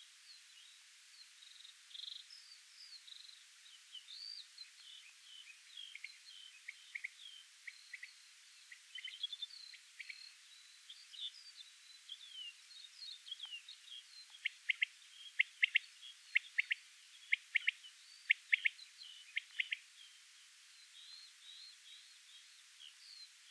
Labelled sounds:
Common Quail (Coturnix coturnix)